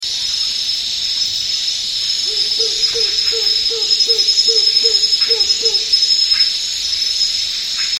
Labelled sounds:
Chocolate Boobook (Ninox randi)
- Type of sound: song
- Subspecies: randi
- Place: PICOP, Bislig, Mindanao, Philippines
- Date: 2009-05-07 18:07
- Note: at dusk. This normally split as Chocolate Hawk-Owl